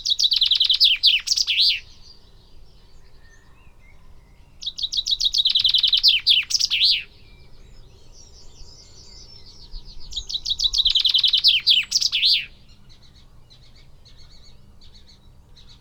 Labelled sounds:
Common Chaffinch (Fringilla coelebs)
- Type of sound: song